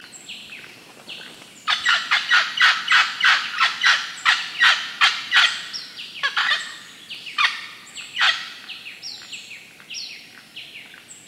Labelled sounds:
Northern Mealy Amazon (Amazona guatemalae)
- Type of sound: call
- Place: Bonampak, Chiapas, Mexico
- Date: 2003-04-10 09:30
- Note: ID certainty 100%. (Archiv. tape 163 side B track 37 seq. B)